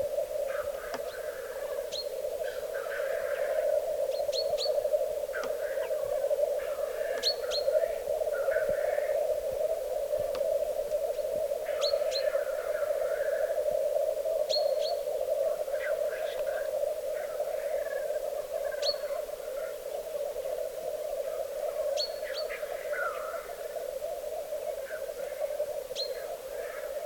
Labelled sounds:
Black Grouse (Lyrurus tetrix)
- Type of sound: lek sound